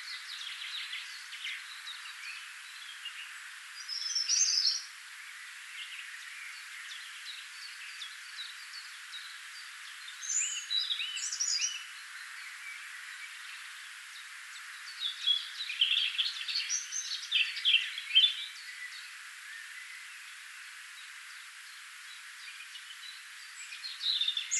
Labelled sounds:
European Robin (Erithacus rubecula)
- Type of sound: song